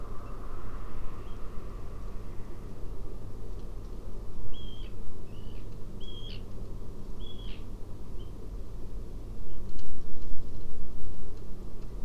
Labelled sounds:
Arctic Tern (Sterna paradisaea)
- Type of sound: flight call
- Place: Rosslare Harbour, Wexford, County Wexford, Ireland
- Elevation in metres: 20
- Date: 2023-05-07 04:00